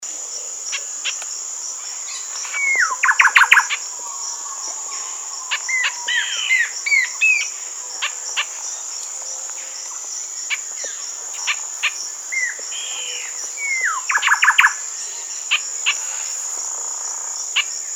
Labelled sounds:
Cabanis's Spinetail (Synallaxis cabanisi)
- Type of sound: song?
- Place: Portillo, S of Iberia, Madre de Dios, Peru
- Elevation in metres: 300
- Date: 2011-11-19 08:15
- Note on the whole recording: Response to playbacck from two birds inside dense brush by Guadua with standing water on ground. Within 1-4m of ground